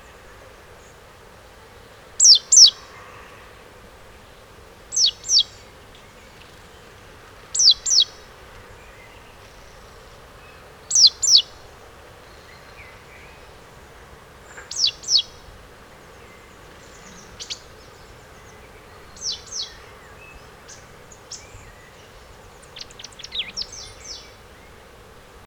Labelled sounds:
Great Tit (Parus major)